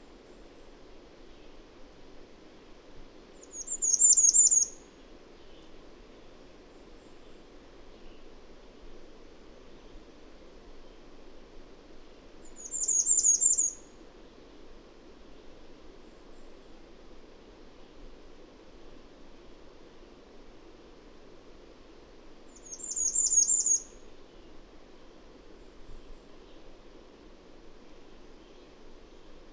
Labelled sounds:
Bay-breasted Warbler (Setophaga castanea)
- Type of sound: song